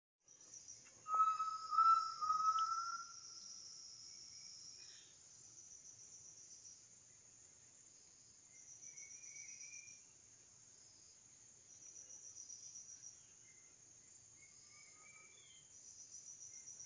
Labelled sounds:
Undulated Tinamou (Crypturellus undulatus)
- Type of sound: song
- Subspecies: yapura
- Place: Leticia, Leticia, Amazonas, Colombia
- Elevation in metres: 96
- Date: 2022-06-27 12:30